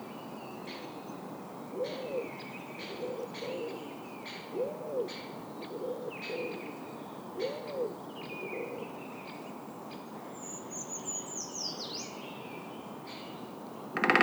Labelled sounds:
Great Spotted Woodpecker (Dendrocopos major)